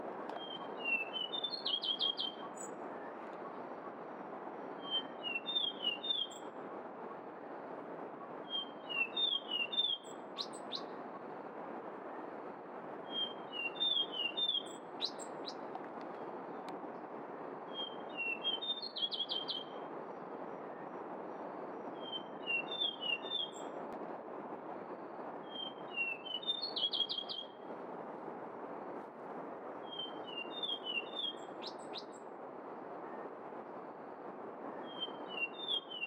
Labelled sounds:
Brown Scrub Robin (Cercotrichas signata)
- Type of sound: song
- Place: Bizana, Transkei District, Eastern Cape, South Africa
- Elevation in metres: 30
- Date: 2018-03-24 08:00
- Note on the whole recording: Bird seen and heard singing from a tree in a coastal forest in late summer in the early morning